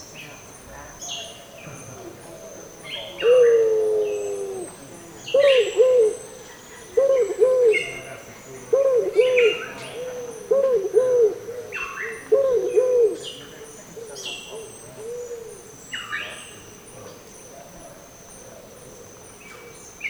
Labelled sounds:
Scaly-naped Pigeon (Patagioenas squamosa)
- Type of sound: song